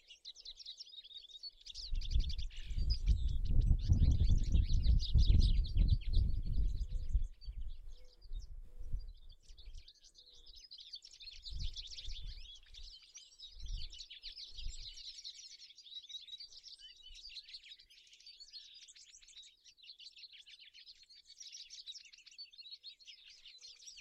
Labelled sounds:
Lawrence's Goldfinch (Spinus lawrencei)
- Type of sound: song
- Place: Livermore, Stanislaus County, California, United States
- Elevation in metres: 320
- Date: 2015-05-18 09:30
- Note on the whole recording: Cropped, and noise filtered, using Audacity. Several birds singing from a single pine tree